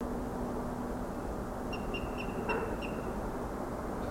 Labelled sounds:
Water Rail (Rallus aquaticus)
- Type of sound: nocturnal flight call
- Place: Mouroux, Seine-et-Marne, Île-de-France, France
- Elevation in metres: 140
- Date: 2020-10-19 04:00